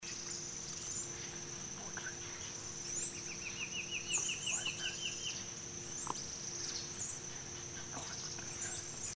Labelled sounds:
Yellow-cheeked Becard (Pachyramphus xanthogenys)
- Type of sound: song
- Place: Zamora-Chinchipe: 1.8 road km S Miazi, Nangaritza Valley, Ecuador
- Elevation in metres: 1086
- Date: 2010-08-06 16:00